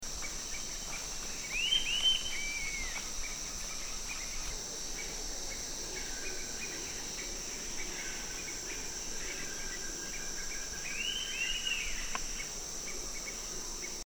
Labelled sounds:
Todd's Sirystes (Sirystes subcanescens)
- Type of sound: song
- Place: Saracá Taquera National Forest, State of Pará, Brazil
- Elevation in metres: 170
- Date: 2020-10-28 06:00